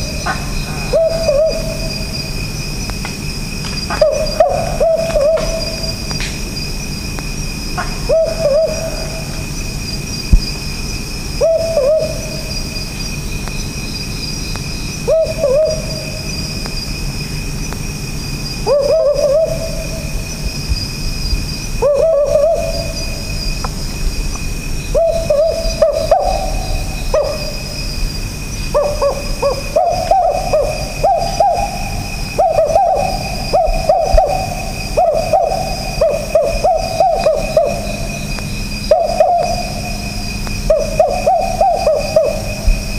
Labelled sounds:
Timor Boobook (Ninox fusca)
- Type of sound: song